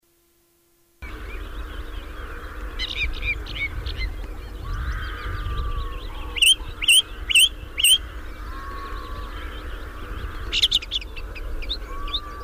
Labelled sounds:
Ring Ouzel (Turdus torquatus)
- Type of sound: song
- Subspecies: torquatus
- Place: Ryedale District (near Rosedale Abbey), North Yorkshire, England, United Kingdom
- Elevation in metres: 300
- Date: 2003-04-23 06:00